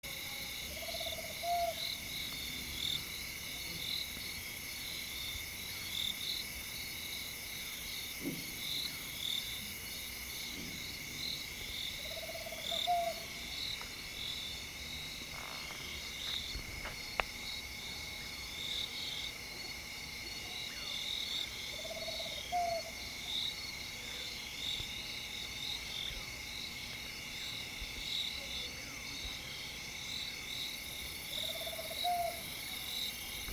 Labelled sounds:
Tropical Screech Owl (Megascops choliba)
- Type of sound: song
- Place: Mediterráneo (Anserma, Caldas), Colombia
- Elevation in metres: 1010
- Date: 2013-03-16 20:40